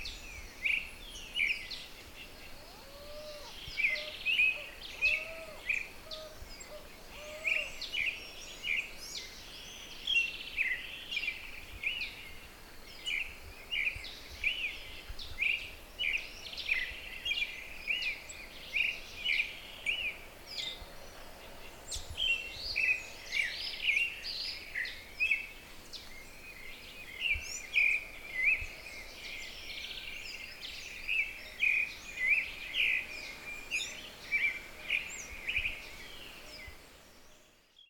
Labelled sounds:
Creamy-bellied Thrush (Turdus amaurochalinus)
- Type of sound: song